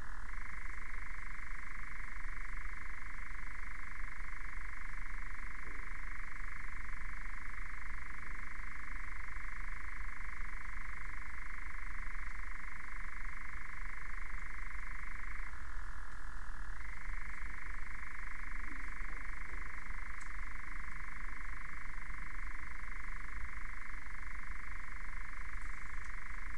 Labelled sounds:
European Nightjar (Caprimulgus europaeus)